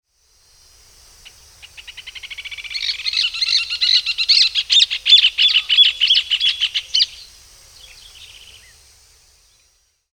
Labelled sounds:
Rufous Hornero (Furnarius rufus)
- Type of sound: duet, song
- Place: Queimados, Rio de Janeiro, Brazil
- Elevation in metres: 60
- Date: 2020-08-27 08:55